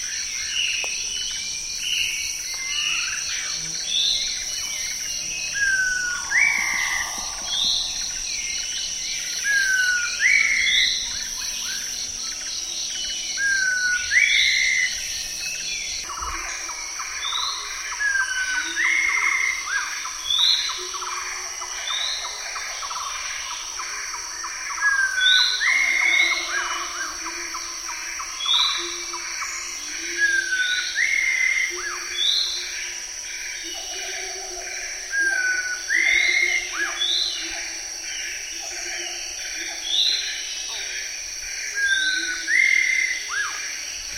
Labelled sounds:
Large Wren-Babbler (Turdinus macrodactylus)
- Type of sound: song